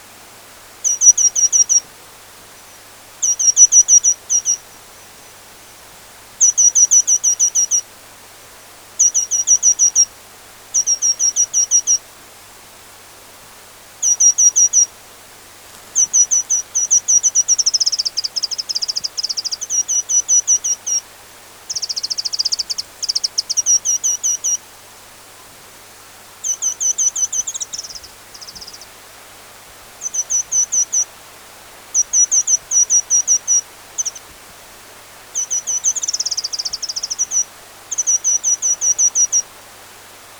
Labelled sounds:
White-browed Fulvetta (Fulvetta vinipectus)
- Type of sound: call
- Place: Ghorepani, western region, Nepal
- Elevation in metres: 2900
- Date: 1987-01-06 15:50
- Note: One close to ground, answering to more birds in distance. In weeds and bushes along streamlet in the village